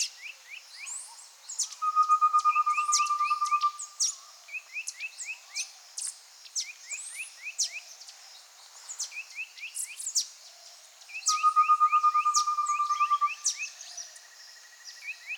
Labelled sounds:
Amazonian Pygmy Owl (Glaucidium hardyi)
- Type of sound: song